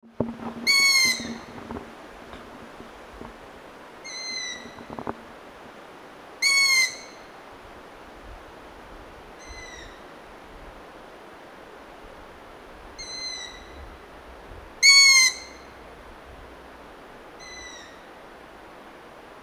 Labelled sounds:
Long-eared Owl (Asio otus)
- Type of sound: begging call
- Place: Ronneby Municipality, Blekinge län, Sweden
- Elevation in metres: 0
- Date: 2018-06-24 01:00